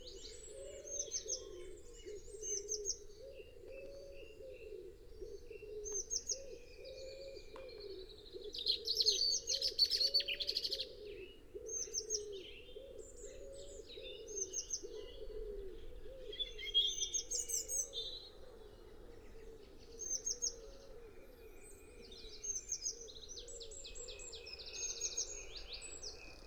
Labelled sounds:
European Robin (Erithacus rubecula)
- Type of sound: song
- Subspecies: melophilus
- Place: Ryedale District (near Helperthorpe), North Yorkshire, England, United Kingdom
- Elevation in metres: 80
- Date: 2024-03-31 06:24